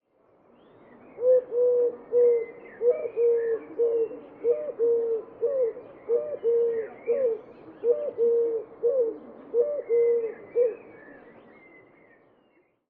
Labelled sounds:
Eurasian Collared Dove (Streptopelia decaocto)
- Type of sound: song
- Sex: male
- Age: adult
- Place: Arrondissement de Saint-Girons (near Seix), Ariège, Occitanie, Fouguere, France
- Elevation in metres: 550
- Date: 2023-05-07 16:44